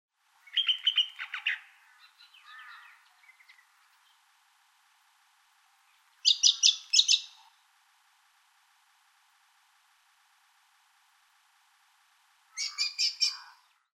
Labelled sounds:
Brown Honeyeater (Lichmera indistincta)
- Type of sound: call, song
- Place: Mornington Wildlife Sanctuary, Australia
- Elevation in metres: 200
- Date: 2012-05-31 09:15